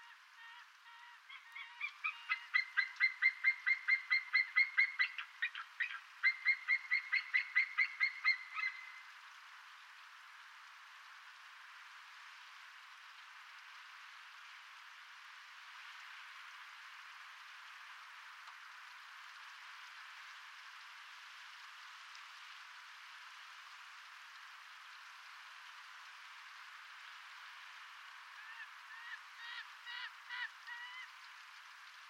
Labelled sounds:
White-tailed Eagle (Haliaeetus albicilla)
- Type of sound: call